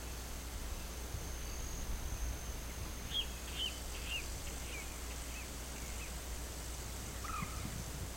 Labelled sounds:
Water Rail (Rallus aquaticus)
- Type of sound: call
- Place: Al-Ahsa, Eastern Province, Saudi Arabia
- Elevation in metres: 100
- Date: 2020-11-20 09:00
- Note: Responding to imitation